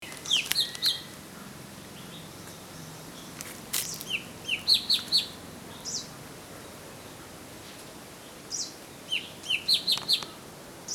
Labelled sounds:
Square-tailed Bulbul (Hypsipetes ganeesa)
- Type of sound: call
- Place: Botanical Garden, Ooty, Nilgiris, Tamil Nadu, India
- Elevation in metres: 2200
- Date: 2014-12-26 11:30